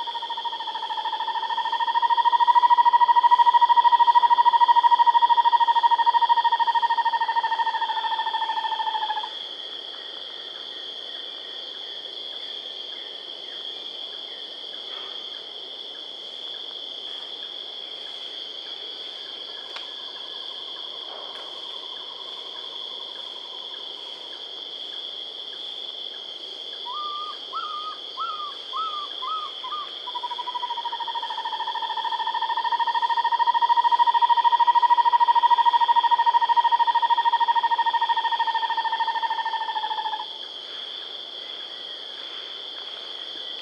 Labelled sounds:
Asian Barred Owlet (Glaucidium cuculoides)
- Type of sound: song